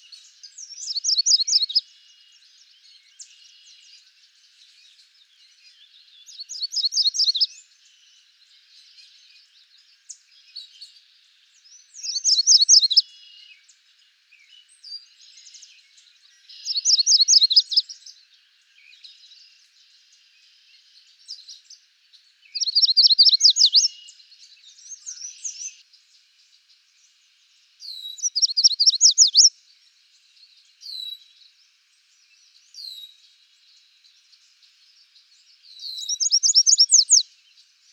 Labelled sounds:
American Yellow Warbler (Setophaga aestiva)
- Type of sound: song
- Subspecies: aestiva
- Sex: male
- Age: adult
- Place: Magee Marsh - boardwalk, Lucas County, Ohio, United States
- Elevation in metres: 170
- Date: 2023-05-15 06:58
- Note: singing male; local breeder (not migrant)?; interval shortened at 0:25